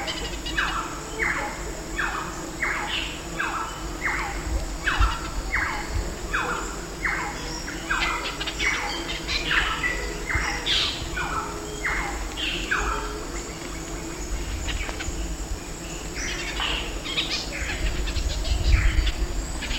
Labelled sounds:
Golden-bellied White-eye (Zosterops uropygialis)
- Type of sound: call